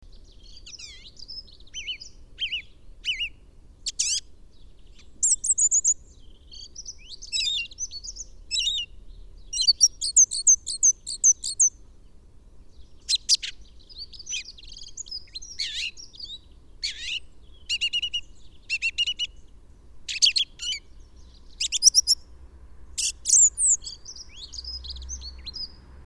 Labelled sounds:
Song Thrush (Turdus philomelos)
- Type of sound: song
- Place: F44 - LA-CHAPELLE-SUR-ERDRE, La Grimaudiere, France
- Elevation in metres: 40
- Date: 2010-02-15